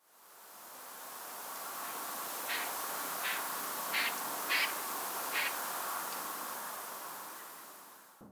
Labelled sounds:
Common Snipe (Gallinago gallinago)
- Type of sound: flight call, nocturnal flight call
- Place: Arnhem, Arnhem, Gelderland, Netherlands
- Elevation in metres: 10
- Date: 2019-09-19 23:34